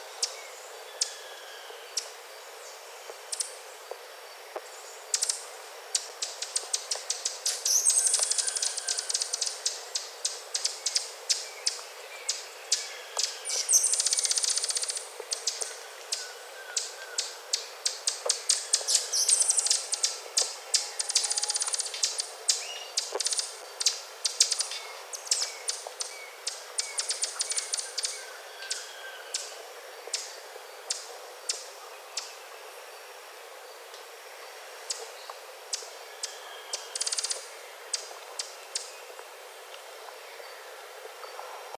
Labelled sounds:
Crimson Topaz (Topaza pella)
- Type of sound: call